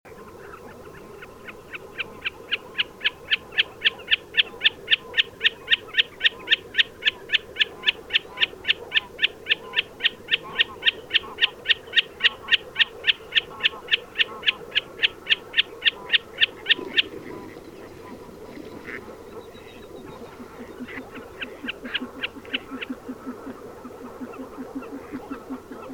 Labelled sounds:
Common Snipe (Gallinago gallinago)
- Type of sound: song
- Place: Ryholm, Västergötland, Sweden
- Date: 2010-04-16 21:24
- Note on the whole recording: song from ground